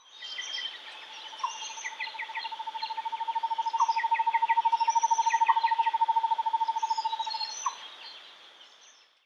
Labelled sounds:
Asian Barred Owlet (Glaucidium cuculoides)
- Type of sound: song
- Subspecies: delacouri
- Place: Ban Naviang, Phonsavan, Xiangkhouang, Laos
- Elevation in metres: 1200
- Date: 2022-04-10 07:15